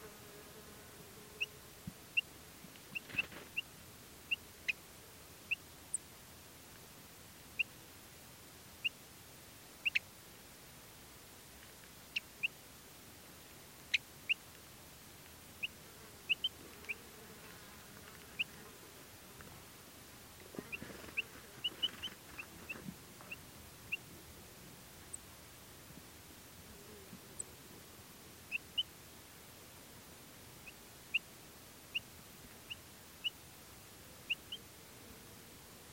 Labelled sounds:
Patagonian Yellow Finch (Sicalis lebruni)
- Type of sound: call